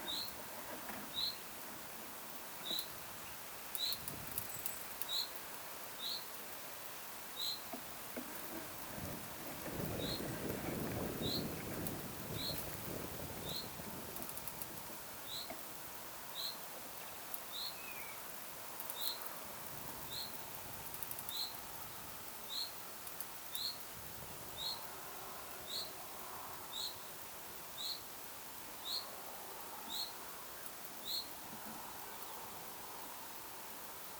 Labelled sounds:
Common Chaffinch (Fringilla coelebs)